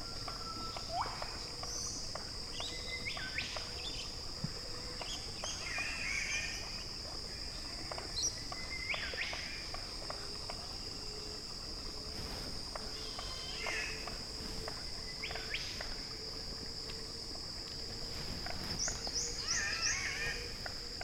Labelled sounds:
Spotted Catbird (Ailuroedus maculosus)
- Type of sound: call